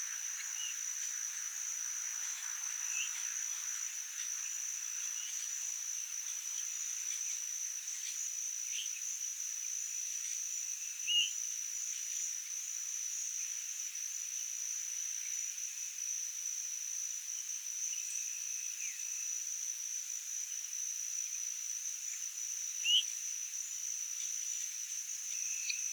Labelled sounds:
Veery (Catharus fuscescens)
- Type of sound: flight call
- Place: Skidaway Island, Chatham County, GA USA, United States
- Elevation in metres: 5
- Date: 2016-09-18 05:30
- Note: A nocturnal flight call recorded with a Sennheiser ME67 long shotgun microphone to a Sound Devices 722 through a second story window. The file required noise reduction twice, low cut filter engaged to 2000hZ, and a boost of about 30dB, all in Audacity. The call and a sonogram of this single call was matched against McCauley Library at Cornell database of bird calls and sonogram analysis